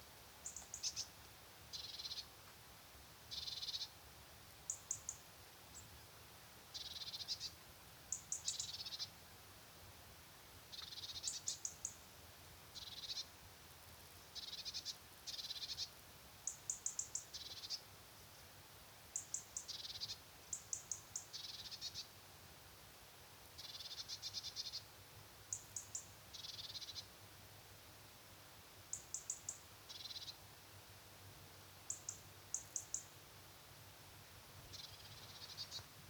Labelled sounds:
Eurasian Blue Tit (Cyanistes caeruleus)
- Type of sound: alarm call, call
- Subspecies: satunini
- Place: Çatalağıl Köyü, Nilüfer, Bursa, Turkey
- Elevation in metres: 0
- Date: 2015-11-14 11:30